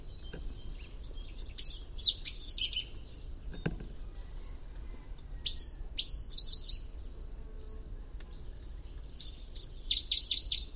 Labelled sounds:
Rusty-crowned Ground Sparrow (Melozone kieneri)
- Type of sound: song
- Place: El ocotal, Comala, Colima, Mexico
- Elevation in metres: 1400
- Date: 2016-08-22 08:00
- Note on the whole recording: wildtronics mono amplified dr05 monopod